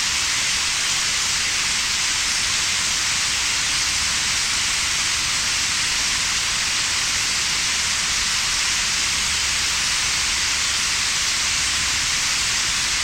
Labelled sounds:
Common Starling (Sturnus vulgaris)